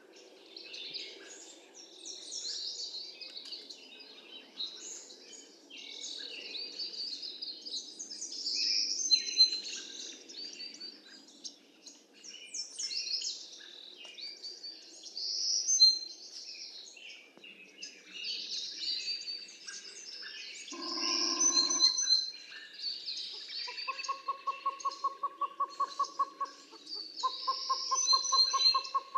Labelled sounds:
Greater Roadrunner (Geococcyx californianus)
- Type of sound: female song